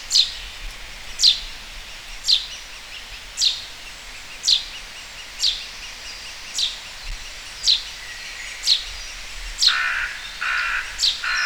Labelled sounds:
Common Chaffinch (Fringilla coelebs)
- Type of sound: begging call
- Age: juvenile
- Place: Northaw, Herts, United Kingdom
- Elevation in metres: 120
- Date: 2023-06-05 07:30